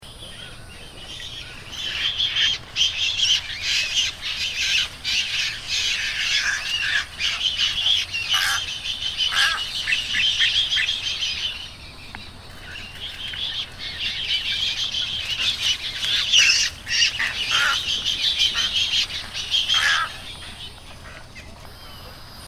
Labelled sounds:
Tricolored Heron (Egretta tricolor)
- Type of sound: begging call
- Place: Wakodahatchee Wetlands, Palm Beach Co., Florida, United States
- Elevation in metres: 3
- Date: 2012-05-20 14:00